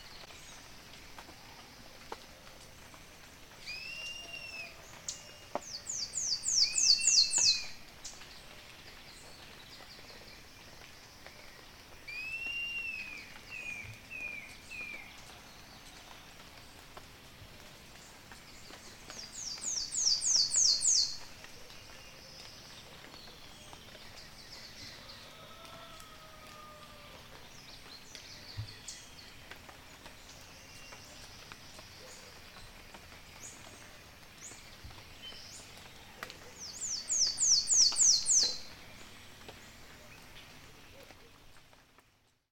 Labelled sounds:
Golden-crowned Warbler (Basileuterus culicivorus)
- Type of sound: song